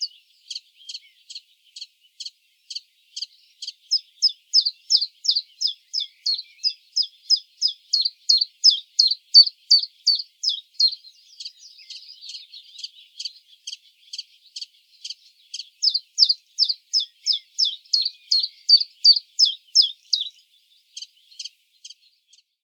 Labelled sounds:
Common Chiffchaff (Phylloscopus collybita)
- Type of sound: song